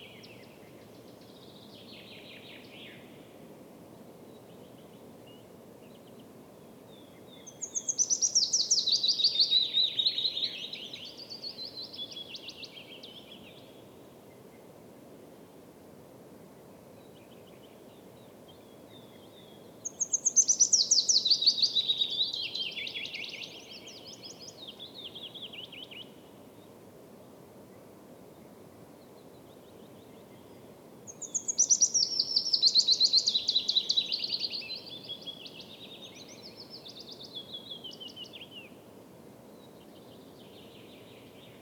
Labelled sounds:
Willow Warbler (Phylloscopus trochilus)
- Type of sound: song